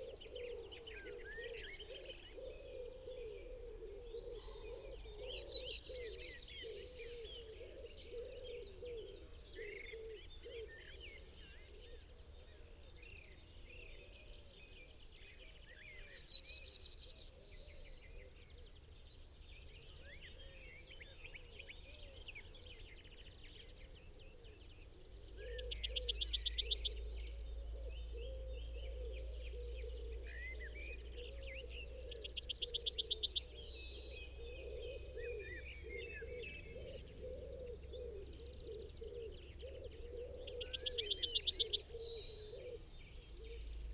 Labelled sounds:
Yellowhammer (Emberiza citrinella)
- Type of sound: song